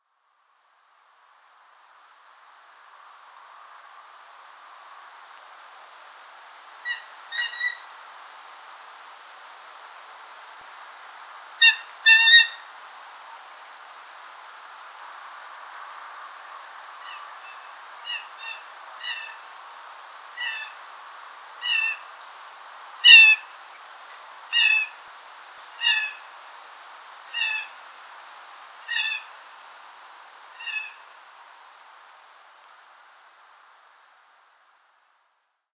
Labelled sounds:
Eurasian Coot (Fulica atra)
- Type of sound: aberrant, nocturnal flight call
- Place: Ida Gerhard, Netherlands
- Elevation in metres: 10
- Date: 2020-03-03 23:53